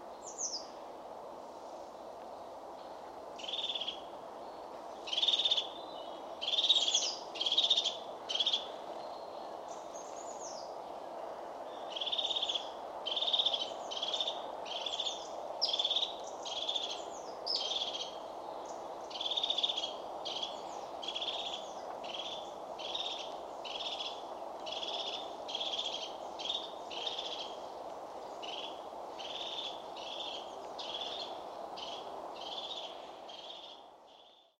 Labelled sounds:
European Crested Tit (Lophophanes cristatus)
- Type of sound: call